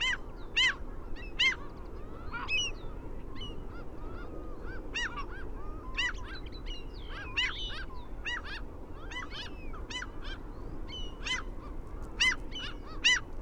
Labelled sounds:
Common Gull (Larus canus)